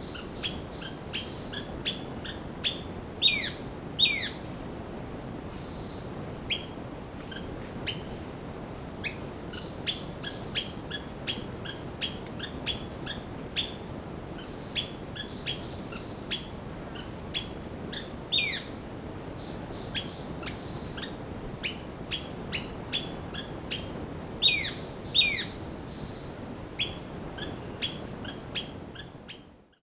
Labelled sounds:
Ochre-bellied Flycatcher (Mionectes oleagineus)
- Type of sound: song